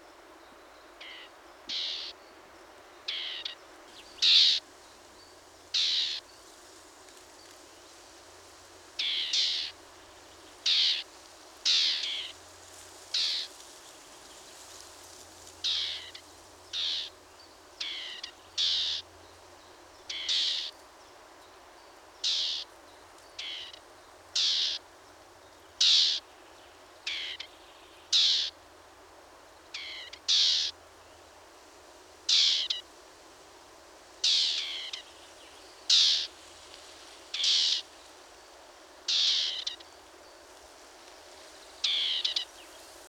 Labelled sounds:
Dartford Warbler (Curruca undata)
- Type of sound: call